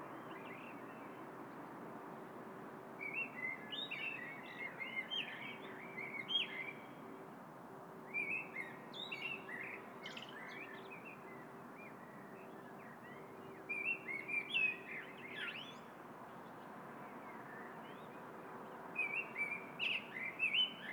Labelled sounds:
Common Blackbird (Turdus merula)
- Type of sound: song